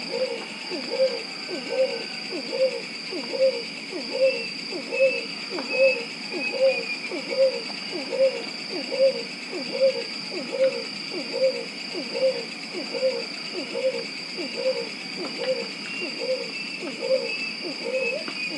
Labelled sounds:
Brown Hawk-Owl (Ninox scutulata)
- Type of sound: call